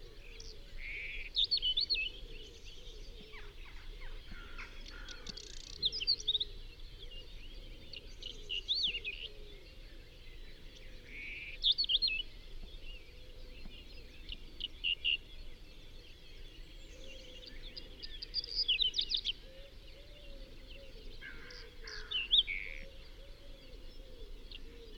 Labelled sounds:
Whinchat (Saxicola rubetra)
- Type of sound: song